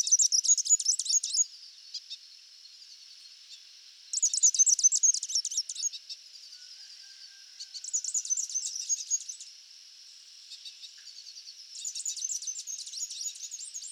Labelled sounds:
Cinnamon-bellied Flowerpiercer (Diglossa baritula)
- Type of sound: song